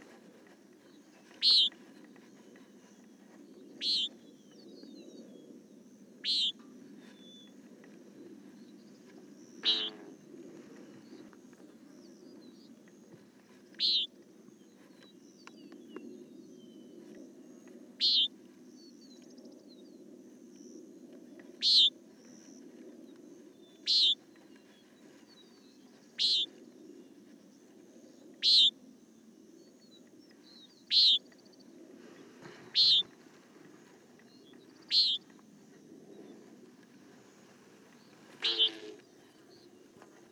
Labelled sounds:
Common Nighthawk (Chordeiles minor)
- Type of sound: call